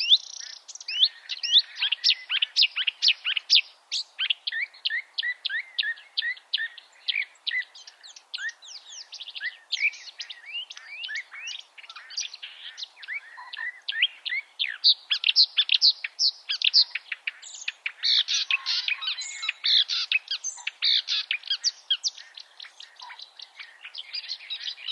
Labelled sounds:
Marsh Warbler (Acrocephalus palustris)
- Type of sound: song